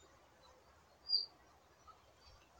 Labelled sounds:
Collared Flycatcher (Ficedula albicollis)
- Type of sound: call
- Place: Kupina, Općina Oprisavci, Brodsko-posavska županija, Croatia
- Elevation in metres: 80
- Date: 2021-08-04 09:00